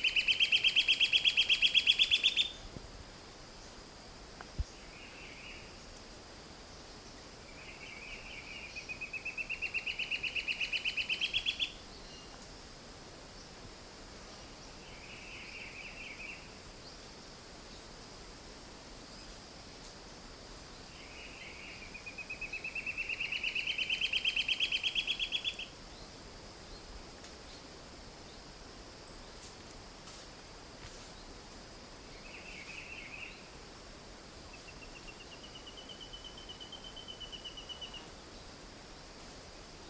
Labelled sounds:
Rufous Gnateater (Conopophaga lineata)
- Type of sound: song